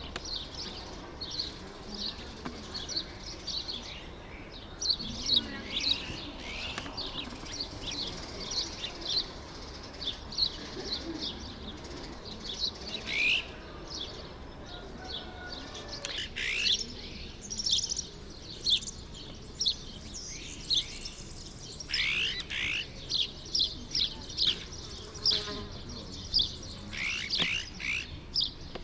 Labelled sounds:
Iberian Magpie (Cyanopica cooki)
- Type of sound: call